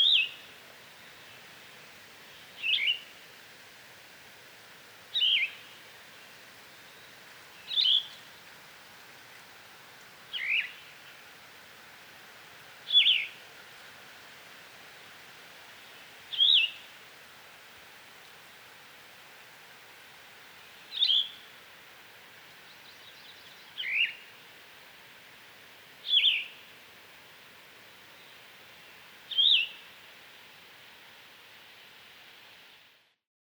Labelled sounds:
Yellow-throated Vireo (Vireo flavifrons)
- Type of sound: song